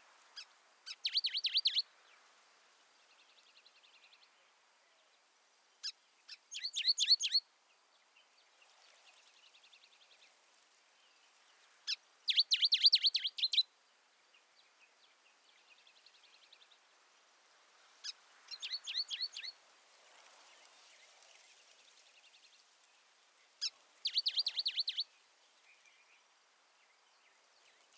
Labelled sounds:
Canyon Towhee (Melozone fusca)
- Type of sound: song